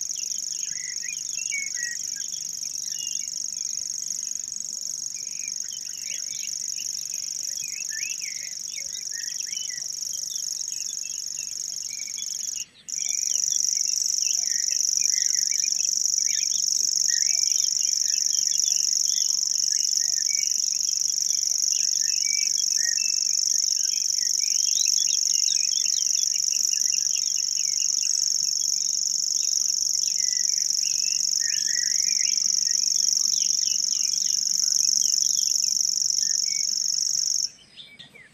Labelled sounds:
Common Grasshopper Warbler (Locustella naevia)
- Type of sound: song